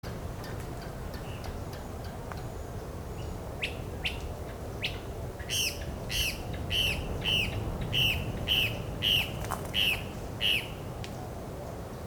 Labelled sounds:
Brown-crested Flycatcher (Myiarchus tyrannulus)
- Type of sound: call
- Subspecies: brachyurus
- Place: Provincia de Guanacaste, Costa Rica
- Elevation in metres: 200
- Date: 2017-01-22 06:30